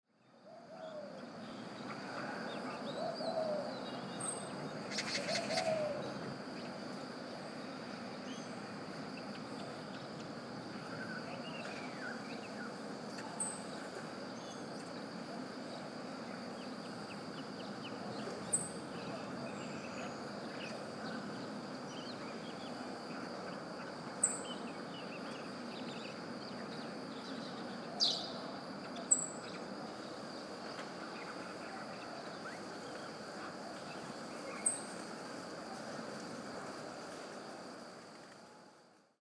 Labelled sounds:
Siberian Thrush (Geokichla sibirica)
- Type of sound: call
- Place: Tianlin Community, Shanghai, China
- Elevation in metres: 0
- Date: 2022-09-30 07:32